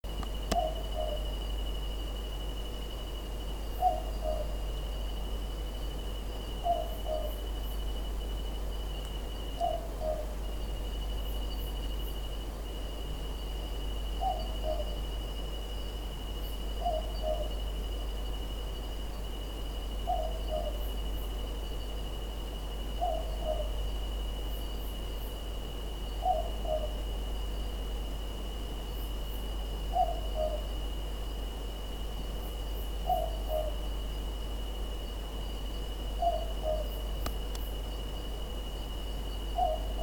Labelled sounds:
Australian Boobook (Ninox boobook)
- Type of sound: call
- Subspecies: lurida
- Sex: male
- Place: Danggaja NR, 218 Old Boonjie Road, Topaz, Tablelands Regional, Queensland, Australia
- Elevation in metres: 800
- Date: 2021-09-21 23:30
- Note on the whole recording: This lurida (Rainforest or Red Boobook) began calling at 2250 and carried on constantly until 2354. It was a bright moonlit night and I was surprised it was so vocal, calling about 20 times per minute or once every 3 seconds, so it gave over 1000 calls in that time frame, an unusually protracted bout. Right at the end a second bird joined in also close by, and from the higher pitch i think a female, so he had success in attracting one and the calling stopped shortly after